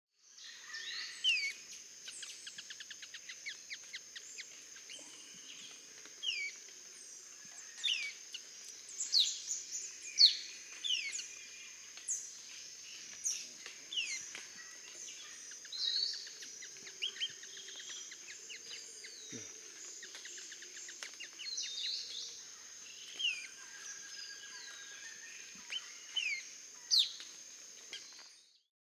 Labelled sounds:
Dot-winged Antwren (Microrhopias quixensis)
- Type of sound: call
- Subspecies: virgatus
- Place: Pipeline road, Panama
- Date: 2015-02-25 7:00
- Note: Female bird